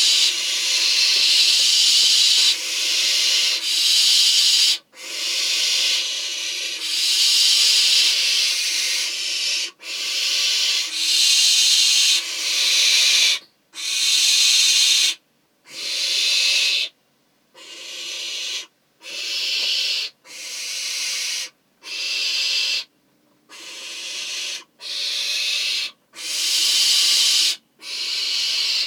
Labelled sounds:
Western Barn Owl (Tyto alba)
- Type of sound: begging call